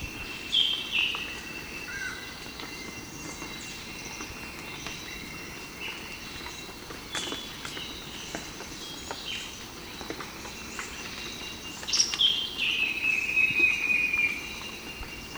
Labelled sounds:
Ochre-breasted Foliage-gleaner (Anabacerthia lichtensteini)
- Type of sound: call